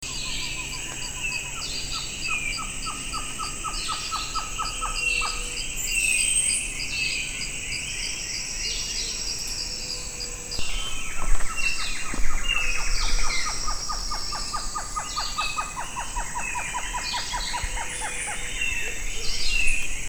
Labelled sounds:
Baird's Trogon (Trogon bairdii)
- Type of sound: song
- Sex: male
- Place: Barrigones, Provincia de Puntarenas, Costa Rica
- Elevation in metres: 40
- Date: 2016-01-08 07:00